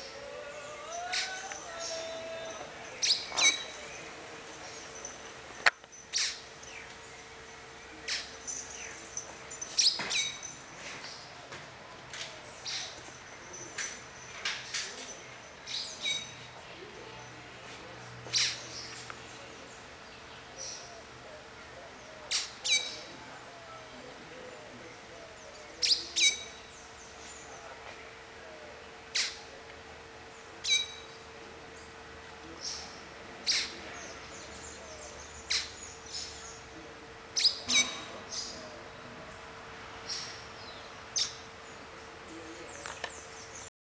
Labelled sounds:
Black-headed Saltator (Saltator atriceps)
- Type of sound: song